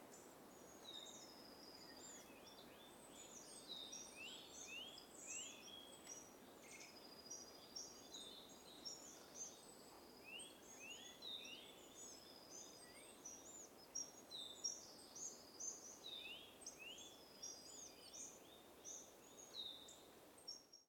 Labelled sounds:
Hawfinch (Coccothraustes coccothraustes)
- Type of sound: call